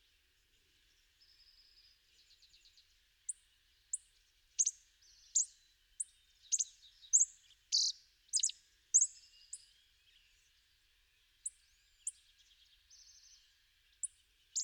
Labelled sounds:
Botteri's Sparrow (Peucaea botterii)
- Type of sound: song